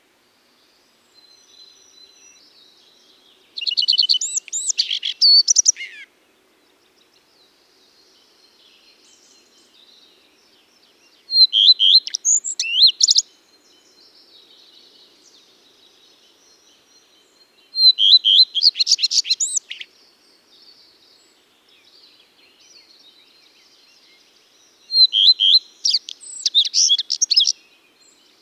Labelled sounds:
Common Redstart (Phoenicurus phoenicurus)
- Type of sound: song